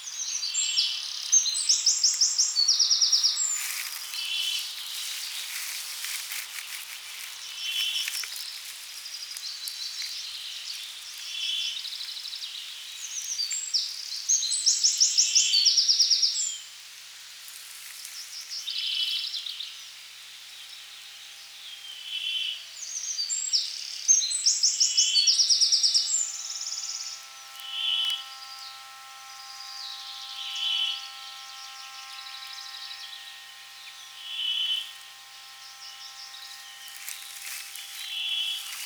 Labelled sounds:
Brambling (Fringilla montifringilla)
- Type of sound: song